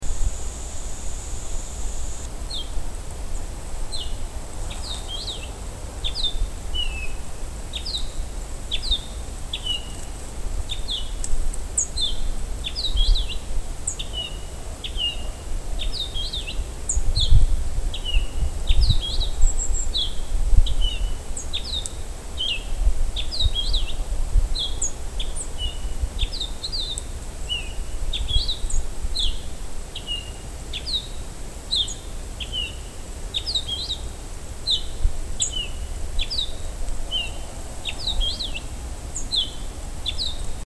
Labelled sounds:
Purple Finch (Haemorhous purpureus)
- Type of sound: song
- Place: Northern Township (near Bemidji), Beltrami County, Minnesota, United States
- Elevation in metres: 420
- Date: 2018-04-25 10:00
- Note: Single male purple finch singing extensively in an area of the state park known as the "Bog Walk."